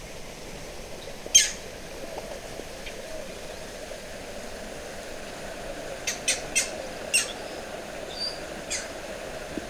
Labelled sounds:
Green Heron (Butorides virescens)
- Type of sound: alarm call, call
- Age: adult
- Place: Cerca de Maviri, Ahome, Sinaloa, Mexico
- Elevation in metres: 0
- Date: 2020-06-18 08:00
- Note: Mic. parabólico MA1Len 13" en Tascam DR-40X